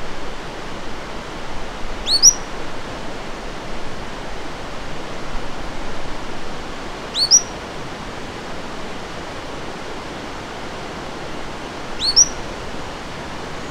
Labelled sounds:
Cordilleran Flycatcher (Empidonax occidentalis)
- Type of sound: call